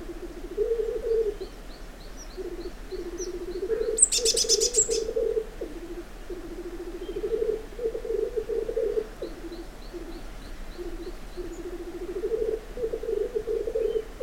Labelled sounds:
Black Grouse (Lyrurus tetrix)